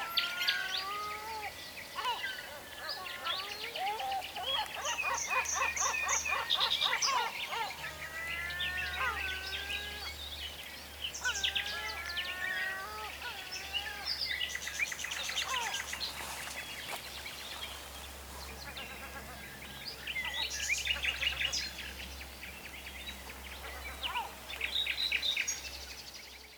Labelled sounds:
Yellow-legged Gull (Larus michahellis)